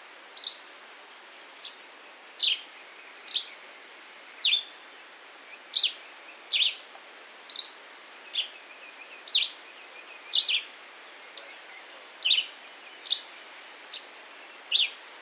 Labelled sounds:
Yellow-green Vireo (Vireo flavoviridis)
- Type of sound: song